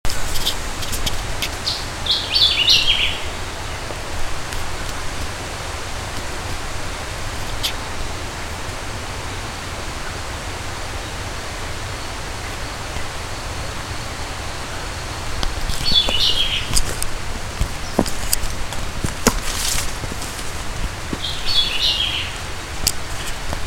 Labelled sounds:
Russet-capped Tesia (Tesia everetti)
- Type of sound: song
- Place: Wae Rebo, Indonesia
- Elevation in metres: 800
- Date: 2012-06-29